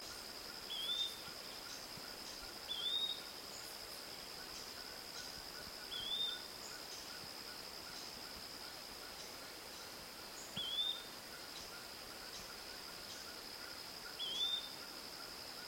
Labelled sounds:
Eastern Wood Pewee (Contopus virens)
- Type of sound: song
- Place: El Gobiado., Nicaragua
- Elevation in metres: 1200
- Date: 2016-10-04 08:00